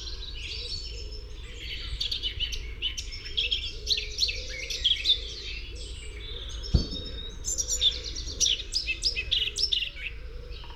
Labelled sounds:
Eurasian Blackcap (Sylvia atricapilla)
- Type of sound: song